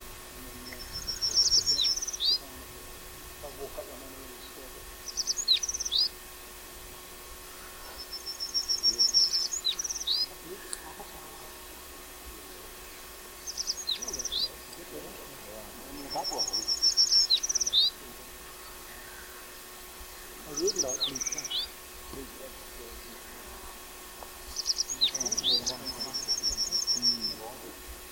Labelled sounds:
Brown Accentor (Prunella fulvescens)
- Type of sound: song
- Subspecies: nanshanica
- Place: Haixi, Qinghai, China
- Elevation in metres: 3300
- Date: 2014-07-03 09:30